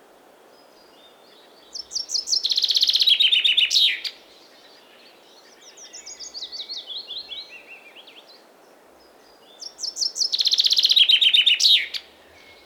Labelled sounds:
Common Chaffinch (Fringilla coelebs)
- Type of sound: song